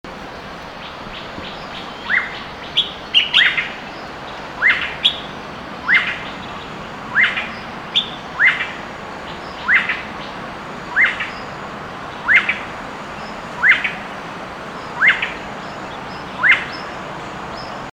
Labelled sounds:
Yellow-crowned Gonolek (Laniarius barbarus)
- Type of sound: song
- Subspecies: barbarus
- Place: Parc national de Bamako, Mali
- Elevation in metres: 360
- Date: 2015-10-10 08:36